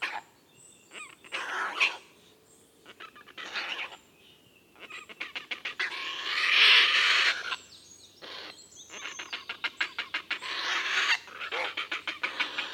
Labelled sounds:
Grey Heron (Ardea cinerea)
- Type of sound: begging call, call, hatchling or nestling
- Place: Isle of Mull, Scotland, United Kingdom
- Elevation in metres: 20
- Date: 2002-06-03 08:30